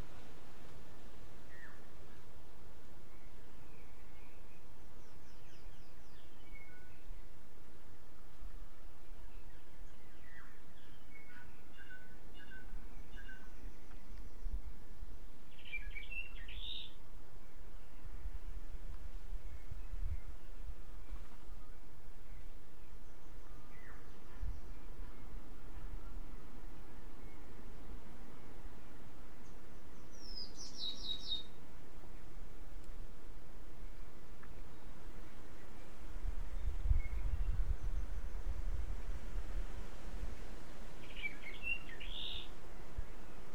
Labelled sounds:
Whitehead (Mohoua albicilla)
- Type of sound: call, song
- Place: Wellington, Wellington City, Wellington, New Zealand
- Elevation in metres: 170
- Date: 2015-11-21 13:30
- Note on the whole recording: First 2 times of its call is a song, last part is its call